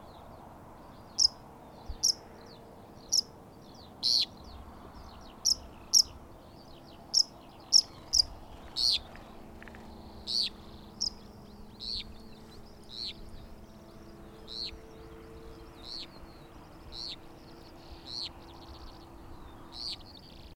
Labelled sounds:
Corn Bunting (Emberiza calandra)